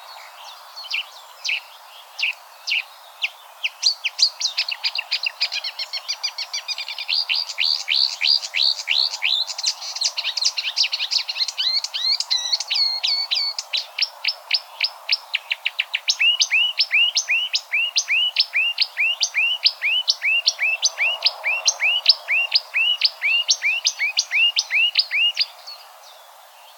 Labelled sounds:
Marsh Warbler (Acrocephalus palustris)
- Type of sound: song